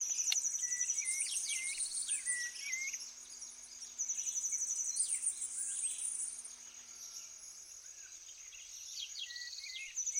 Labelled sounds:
Temminck's Seedeater (Sporophila falcirostris)
- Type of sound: song
- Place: Urussanga, Santa Catarina, Brazil
- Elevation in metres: 110
- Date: 2016-11-27 07:30